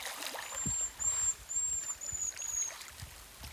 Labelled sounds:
Cedar Waxwing (Bombycilla cedrorum)
- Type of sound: call
- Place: John Prince Research Forest, Canada
- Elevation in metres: 750
- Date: 2022-06-22 19:00